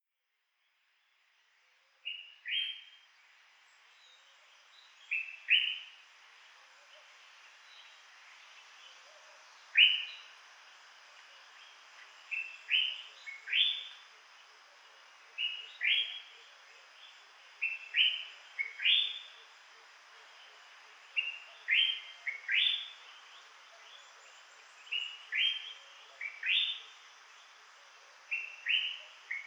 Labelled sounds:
Common Bulbul (Pycnonotus barbatus)
- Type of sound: song
- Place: Serrekunda, Kanifing Municipal Council, Banjul, Gambia
- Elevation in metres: 10
- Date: 2018-10-18 06:40